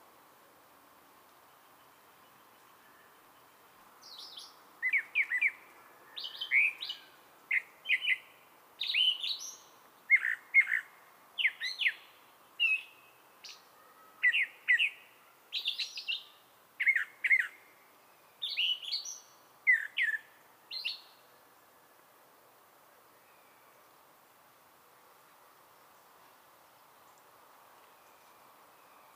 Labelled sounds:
Brown Thrasher (Toxostoma rufum)
- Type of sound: song